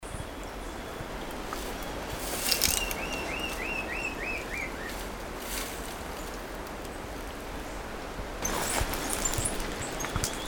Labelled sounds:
Brown-billed Scythebill (Campylorhamphus pusillus)
- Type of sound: call
- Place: Cerro Colorado, Comarca Ngobe-Bugle (formerly Chiriqui province), Panama
- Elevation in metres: 1600
- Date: 2012-01-23